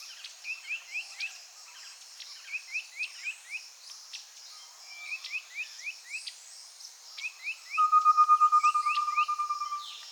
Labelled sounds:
Amazonian Pygmy Owl (Glaucidium hardyi)
- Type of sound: song